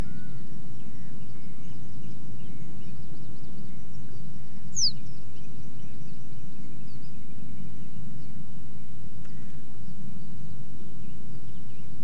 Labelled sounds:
Common Reed Bunting (Emberiza schoeniclus)
- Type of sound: call
- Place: Tacumshane, Wexford, County Wexford, Ireland
- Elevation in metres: 0
- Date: 2022-03-23 07:30